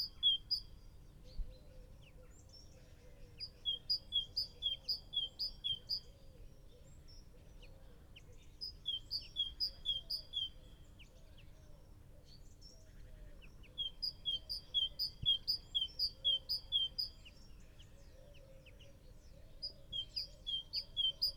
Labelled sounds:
Great Tit (Parus major)
- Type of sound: call